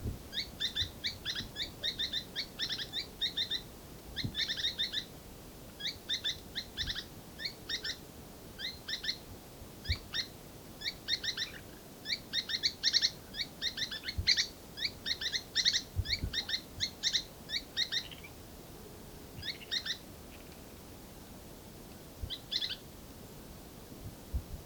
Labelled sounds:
Spix's Spinetail (Synallaxis spixi)
- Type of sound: call, song
- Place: Cesário Lange, Cesário Lange, São Paulo, Brazil
- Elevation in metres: 600
- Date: 2017-09-21 08:30